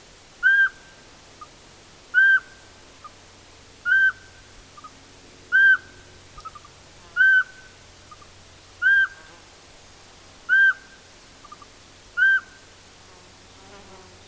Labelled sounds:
Eurasian Pygmy Owl (Glaucidium passerinum)
- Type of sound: song